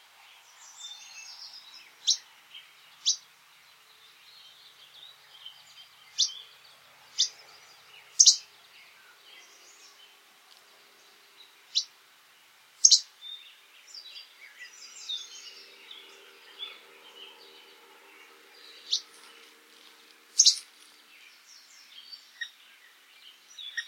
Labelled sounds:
Least Flycatcher (Empidonax minimus)